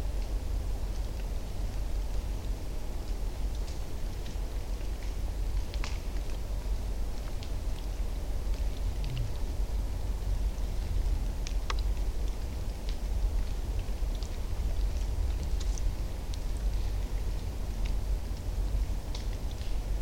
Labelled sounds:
Ural Owl (Strix uralensis)
- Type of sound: song